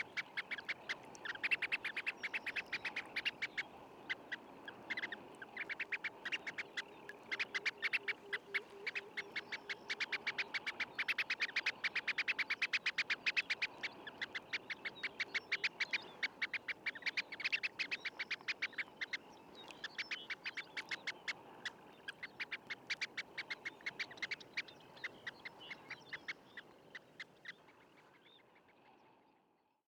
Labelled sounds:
Red Phalarope (Phalaropus fulicarius)